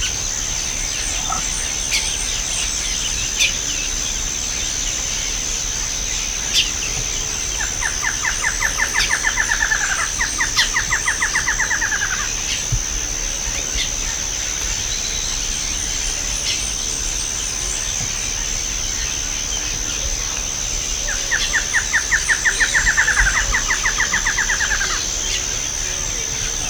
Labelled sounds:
Bar-crested Antshrike (Thamnophilus multistriatus)
- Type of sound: call